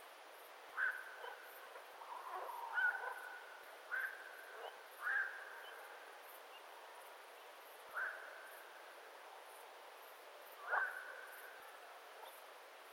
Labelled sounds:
Black-crowned Night Heron (Nycticorax nycticorax)
- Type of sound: call
- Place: Lion-en-Sullias, Loiret, Centre, France
- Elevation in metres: 130
- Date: 2015-07-24 22:09
- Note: two birds flying over